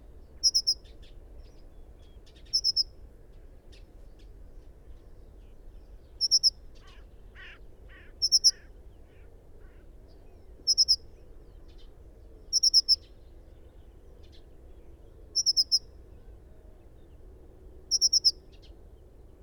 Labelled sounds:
Dunnock (Prunella modularis)
- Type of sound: call